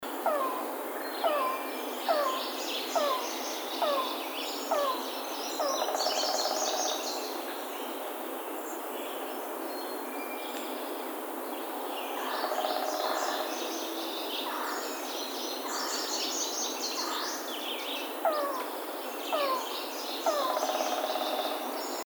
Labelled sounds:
Yellow-billed Cuckoo (Coccyzus americanus)
- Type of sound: song
- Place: Lyons Woods Forest Preserve, Waukegan, Lake County, Illinois, United States
- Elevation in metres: 200
- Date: 2016-05-30 06:55